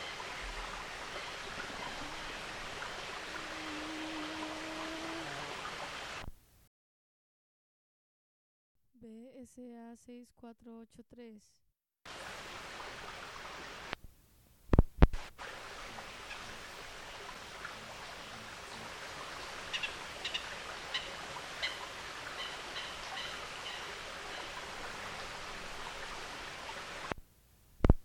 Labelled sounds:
Colombian Mountain Grackle (Macroagelaius subalaris)
- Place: PNN Alto Guanentá, Reserva Cachalú, Colombia
- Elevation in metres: 1980
- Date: 2001-06-25